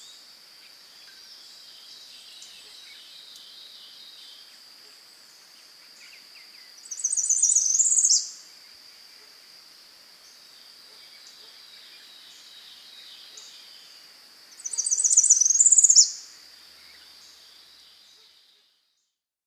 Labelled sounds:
Tropical Parula (Setophaga pitiayumi)
- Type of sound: song